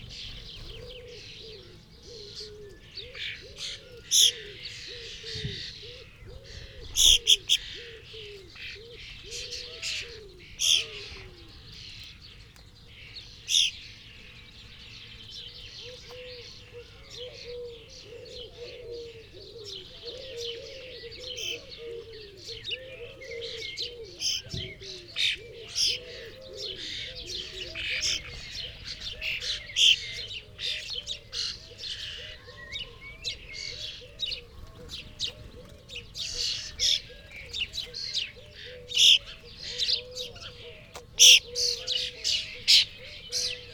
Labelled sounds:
Common Starling (Sturnus vulgaris)